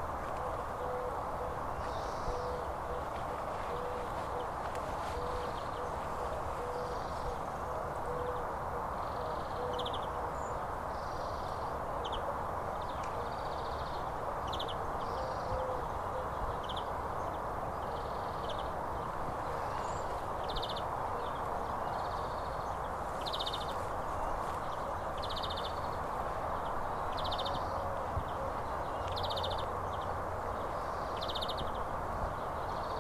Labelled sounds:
European Greenfinch (Chloris chloris)